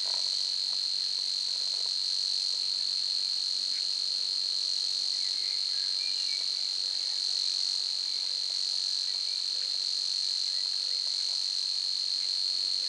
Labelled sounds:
Savi's Warbler (Locustella luscinioides)